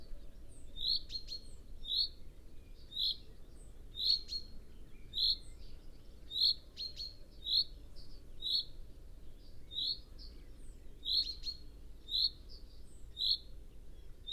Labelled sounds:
Common Chaffinch (Fringilla coelebs)
- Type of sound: call
- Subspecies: coelebs
- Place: Ryedale District, (near West Lutton), North Yorkshire, England, United Kingdom
- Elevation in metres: 90
- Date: 2020-03-21 07:03